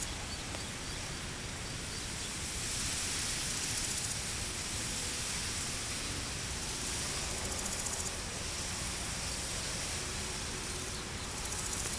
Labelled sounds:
Chrysochraon dispar
- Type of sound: calling song